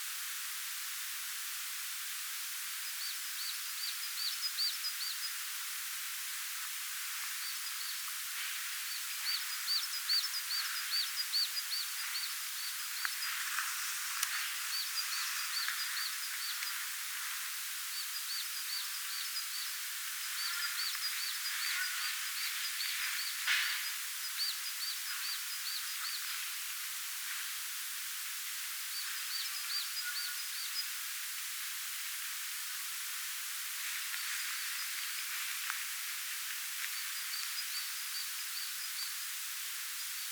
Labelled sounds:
Coal Tit (Periparus ater)
- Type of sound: song